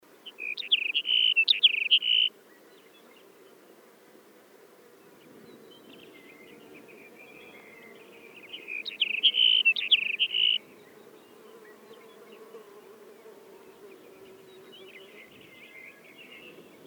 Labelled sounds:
Sagebrush Sparrow (Artemisiospiza nevadensis)
- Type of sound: song
- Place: Wet Mdw, ONeil Rd, Elko County, Nevada, United States
- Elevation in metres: 1800
- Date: 2019-06-11 12:38